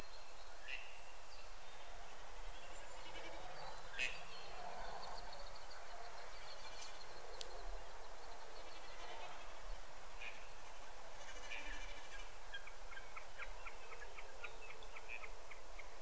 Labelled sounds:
Gadwall (Mareca strepera)
- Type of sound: flight call
- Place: Gmina Jeziorzany (near Blizocin), Lubartów County, Lublin Voivodeship, Poland
- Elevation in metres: 130
- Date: 2022-04-21 21:10
- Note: automatic record SM4 (bank of a swamp)